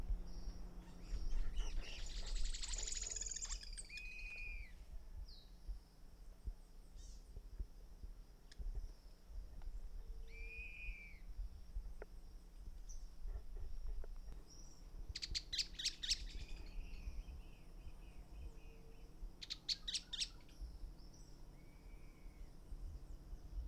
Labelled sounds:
Necklaced Spinetail (Synallaxis stictothorax)
- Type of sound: call, song
- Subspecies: stictothorax
- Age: adult
- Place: Ayampe, Ecuador
- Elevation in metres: 10
- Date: 2023-09-25 15:00
- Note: Disturbed area with a few standing trees